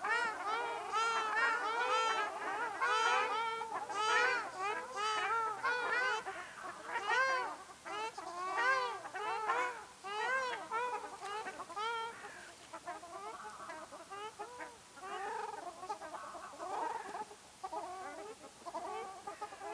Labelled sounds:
Ruddy Shelduck (Tadorna ferruginea)
- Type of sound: call